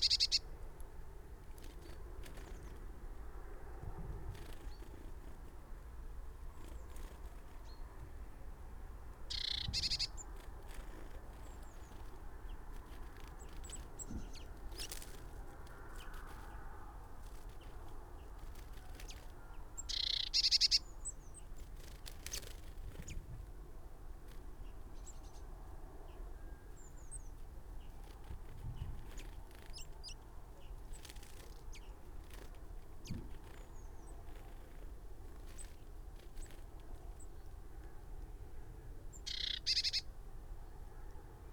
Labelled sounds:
Eurasian Blue Tit (Cyanistes caeruleus)